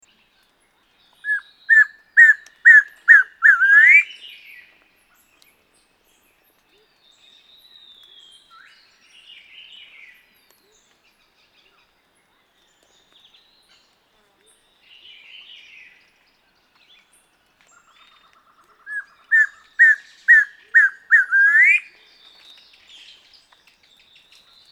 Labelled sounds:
Watkins's Antpitta (Grallaria watkinsi)
- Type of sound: song
- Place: Jorupe reserve, east of Macará, Loja, Ecuador
- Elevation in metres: 700
- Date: 2013-01-24 09:15